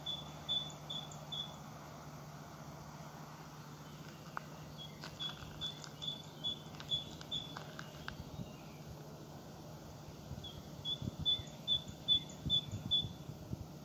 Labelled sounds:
Great Tit (Parus major)
- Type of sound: song